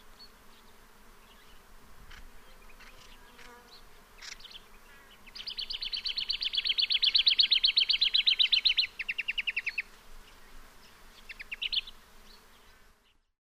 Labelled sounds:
White-winged Triller (Lalage tricolor)
- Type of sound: song